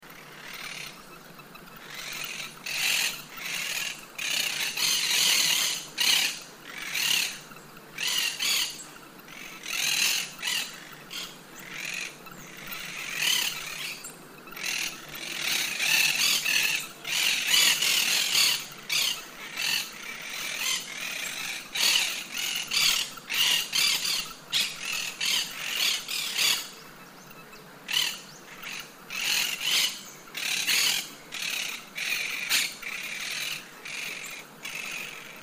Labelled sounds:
Monk Parakeet (Myiopsitta monachus)
- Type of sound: call
- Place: Ijuí, Rio Grande do Sul, Brazil
- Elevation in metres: 320
- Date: 2011-03-31 16:00